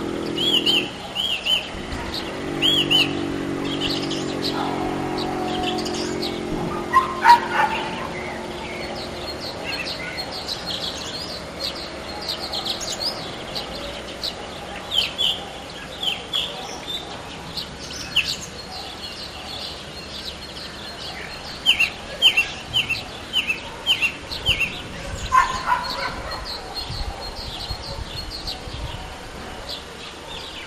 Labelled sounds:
Song Thrush (Turdus philomelos)
- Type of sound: song